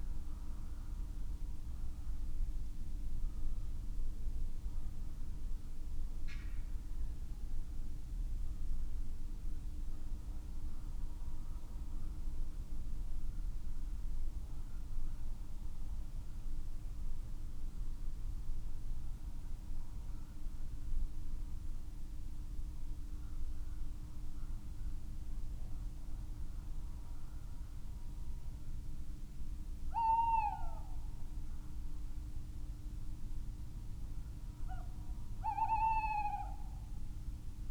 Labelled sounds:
Tawny Owl (Strix aluco)